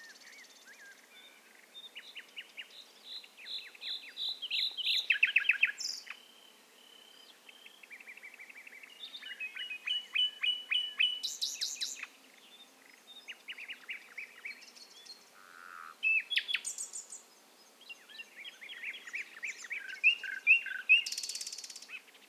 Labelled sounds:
Common Nightingale (Luscinia megarhynchos)
- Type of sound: song